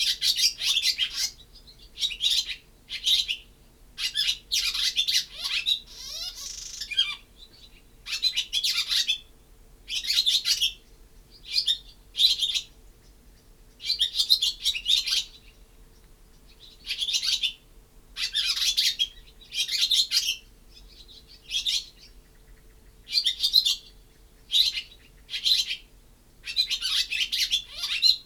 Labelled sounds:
Barn Swallow (Hirundo rustica)
- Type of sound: call